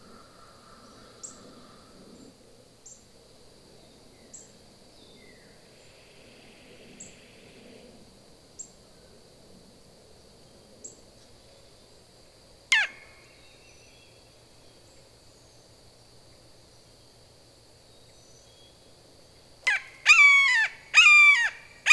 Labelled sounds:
Red-shouldered Hawk (Buteo lineatus)
- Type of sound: call